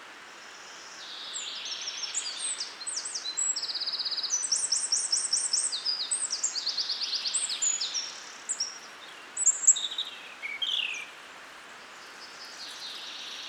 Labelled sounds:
Eurasian Wren (Troglodytes troglodytes)
- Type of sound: song